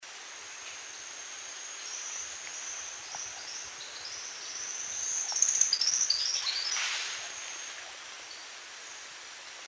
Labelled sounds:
White-winged Cotinga (Xipholena atropurpurea)
- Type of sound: wing whirr
- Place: Estação Ecológica de Murici, Murici, Alagoas, Brazil
- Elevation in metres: 540
- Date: 2007-04-17 10:40
- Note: DCB 576-10, mechanical sounds during display